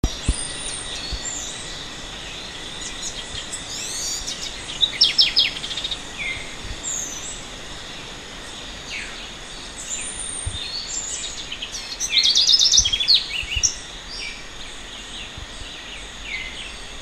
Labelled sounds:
House Wren (Troglodytes aedon)
- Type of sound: song
- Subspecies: rufescens
- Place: D-Smart Farm, Corona Estate, Corona, Dominica
- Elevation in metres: 550
- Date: 2016-06-14 05:35